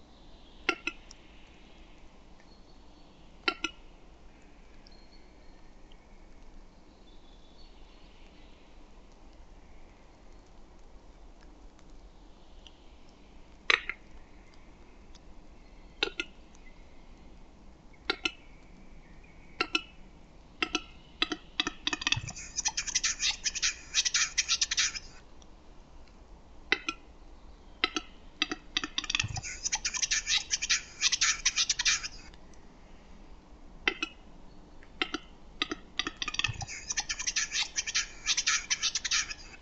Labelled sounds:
Western Capercaillie (Tetrao urogallus)